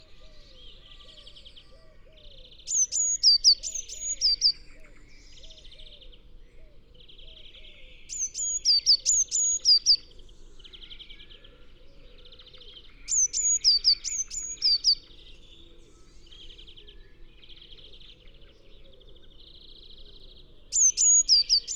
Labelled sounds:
Eurasian Blue Tit (Cyanistes caeruleus)
- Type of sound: call
- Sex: male
- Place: Ryedale District (near Helperthorpe), North Yorkshire, England, United Kingdom
- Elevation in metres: 80
- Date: 2014-04-08 06:08